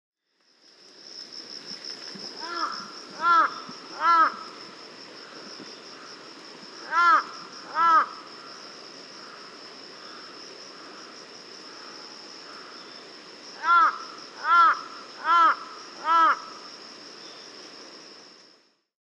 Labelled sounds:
Large-billed Crow (Corvus macrorhynchos)